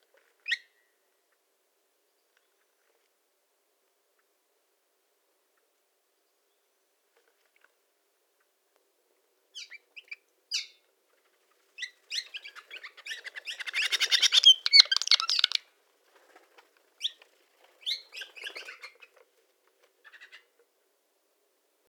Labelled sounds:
Cave Swallow (Petrochelidon fulva)
- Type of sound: song